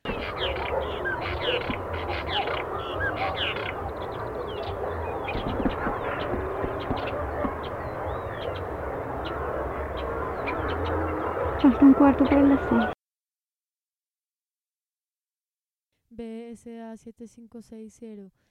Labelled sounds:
Apolinar's Wren (Cistothorus apolinari)
- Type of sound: song
- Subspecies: apolinari
- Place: Humedal de Tibanica, Bosa, Bogotá D.C., Colombia
- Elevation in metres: 2546
- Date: 2000-06-01